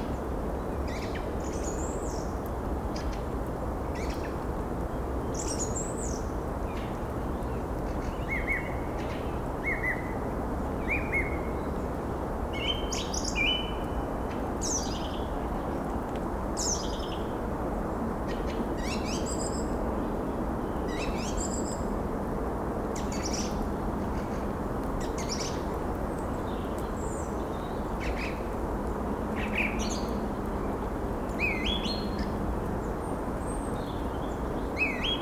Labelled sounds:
Song Thrush (Turdus philomelos)